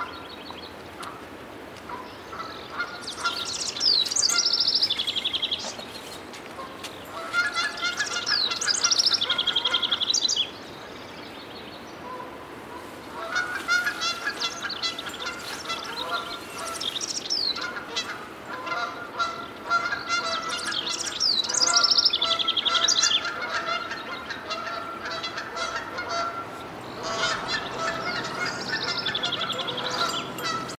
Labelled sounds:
House Wren (Troglodytes aedon)
- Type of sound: song